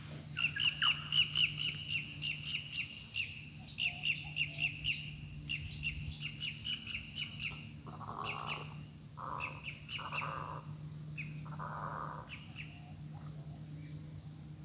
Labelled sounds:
Great Egret (Ardea alba)
- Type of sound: alarm call, flight call
- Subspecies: modesta
- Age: adult
- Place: Lee Point, Darwin Municipality, Northern Territory, Australia
- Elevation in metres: 10
- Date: 2023-11-22 07:18